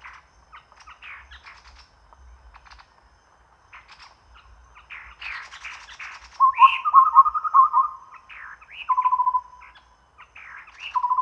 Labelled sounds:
Chestnut-rumped Babbler (Stachyris maculata)
- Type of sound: song